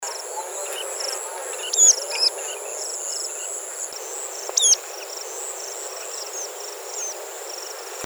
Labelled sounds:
Red-throated Pipit (Anthus cervinus)
- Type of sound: flight call
- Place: Ang Trapeang Thmaw, Cambodia
- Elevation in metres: 20
- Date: 2013-03-14 07:20
- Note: This cut is from two different recordings spliced together. [The correct English spelling for this site might be Ang Tropeang Thmor]